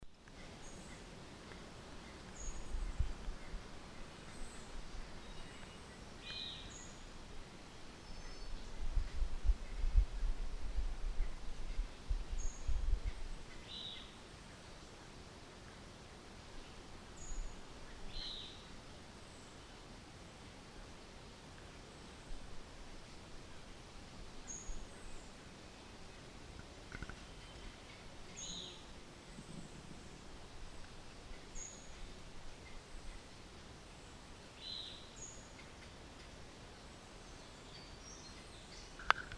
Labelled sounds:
Mountain Elaenia (Elaenia frantzii)
- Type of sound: song
- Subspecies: ultima
- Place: Parque Nacional La Tigra (Jutiapa Centro de Visitantes), Francisco Morazan, Honduras
- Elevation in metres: 1900
- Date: 2015-04-12 06:12
- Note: In cloud forest just below the visitor's center. This is same individual as was recorded, with a more complex song variation, a few minutes later in XC236539